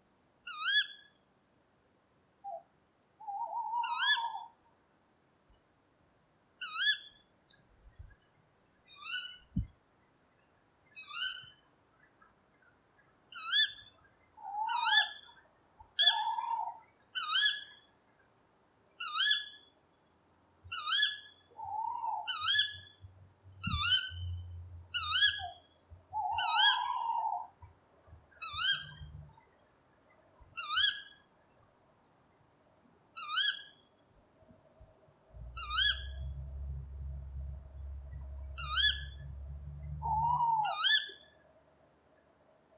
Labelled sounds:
Tawny Owl (Strix aluco)